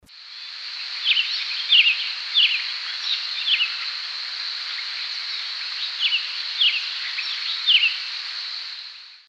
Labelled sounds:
Red Tanager (Piranga flava)
- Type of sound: song
- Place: Acambuco, Tartagal, Salta, Argentina
- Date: 2005-11-22